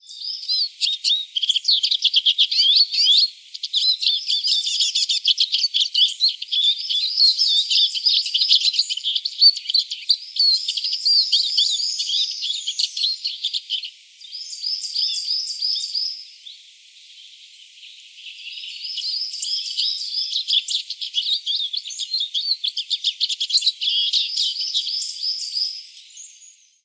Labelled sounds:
Eurasian Siskin (Spinus spinus)
- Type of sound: song
- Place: Riesewohld, Dithmarschen, Schleswig-Holstein, Germany
- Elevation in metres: 27
- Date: 2011-04-04
- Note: in mixed forest; few spec. feeding birch seeds